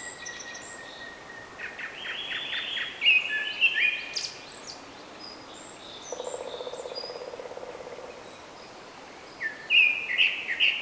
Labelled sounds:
Grey-backed Thrush (Turdus hortulorum)